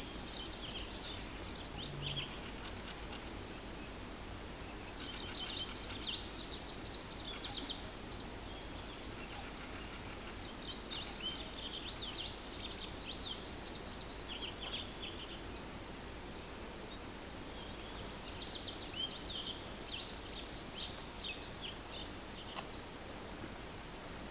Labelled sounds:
Olive-backed Pipit (Anthus hodgsoni)
- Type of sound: song